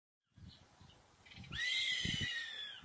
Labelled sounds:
African Harrier-Hawk (Polyboroides typus)
- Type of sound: begging call
- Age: juvenile
- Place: Tygerberg Nature Reserve, Cape Town, Western Cape, South Africa
- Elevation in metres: 110
- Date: 2014-09-07 13:43
- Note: Two young birds in juvenile plumage